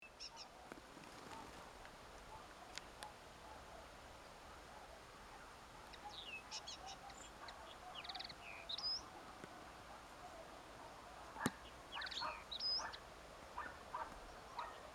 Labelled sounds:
European Goldfinch (Carduelis carduelis)
- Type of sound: call, song
- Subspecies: carduelis
- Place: Toky, Pidvolochys'kyi district, Ternopil's'ka oblast, Ukraine
- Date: 2016-03-28 18:07